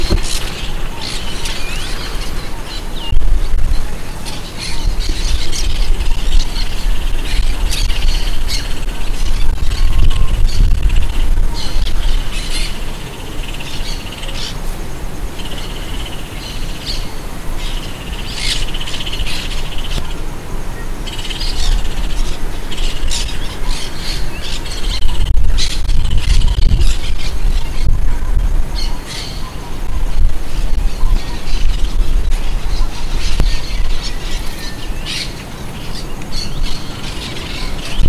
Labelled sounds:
Red-crowned Woodpecker (Melanerpes rubricapillus)
- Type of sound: song
- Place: Aparta hotel el Oasis, Taganga, Santa Marta, Magdalena, Colombia
- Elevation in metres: 70
- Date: 2017-01-02 06:00
- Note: Same individual as XC380689